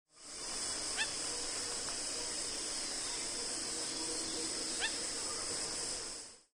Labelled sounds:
Black Dwarf Hornbill (Horizocerus hartlaubi)
- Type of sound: call
- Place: Bobiri Butterfly Reserve, Ghana
- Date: 2022-03-12 15:30
- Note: Soft call of a bird near its nest cavity